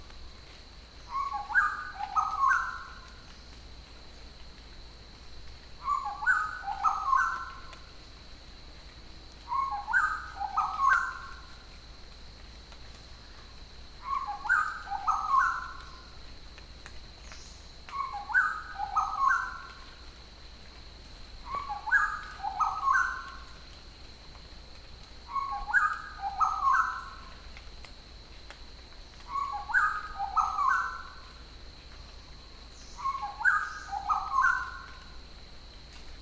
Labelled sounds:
Large Scimitar Babbler (Erythrogenys hypoleucos)
- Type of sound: song
- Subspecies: hainana
- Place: Hainan Sheng, China
- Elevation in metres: 900
- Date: 2018-12-25 08:00
- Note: one bird continued to sing the ask and answer pattern of the previous recording alone